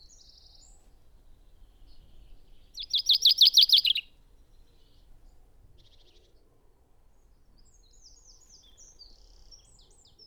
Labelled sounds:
Common Chaffinch (Fringilla coelebs)
- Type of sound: call, song
- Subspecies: coelebs
- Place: Ryedale District (near West Lutton), North Yorkshire, England, United Kingdom
- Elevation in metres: 100
- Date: 2020-03-21 06:27